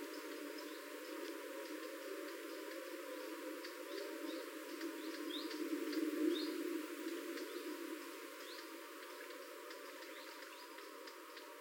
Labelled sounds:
Eurasian Blackcap (Sylvia atricapilla)